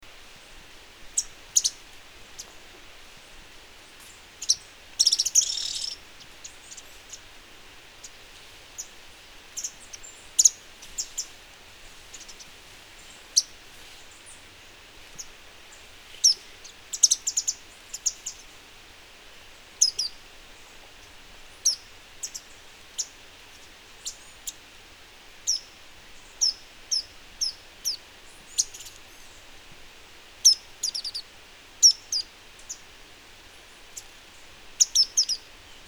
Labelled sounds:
Handsome Flycatcher (Nephelomyias pulcher)
- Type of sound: call
- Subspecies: pulcher
- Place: Chical road, Carchi, Ecuador
- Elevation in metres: 2050
- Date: 2011-08-01 11:00
- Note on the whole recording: calls from a trio of birds in response to playback